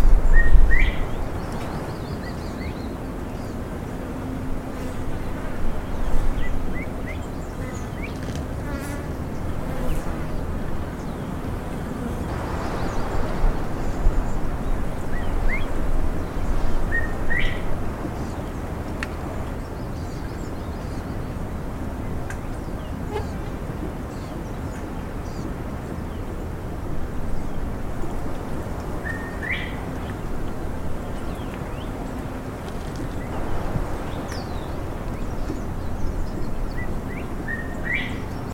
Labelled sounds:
Crested Bobwhite (Colinus cristatus)
- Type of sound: song